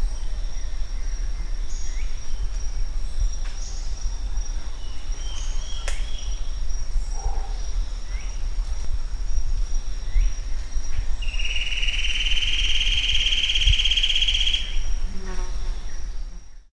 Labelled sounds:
Chestnut-belted Gnateater (Conopophaga aurita)
- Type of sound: Song